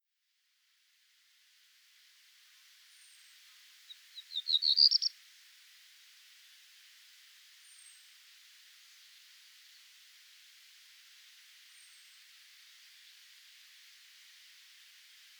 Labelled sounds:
Black Redstart (Phoenicurus ochruros)
- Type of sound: song
- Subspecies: gibraltariensis
- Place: Afferden, Bergen, Limburg, Netherlands
- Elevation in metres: 10
- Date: 2016-05-04 11:00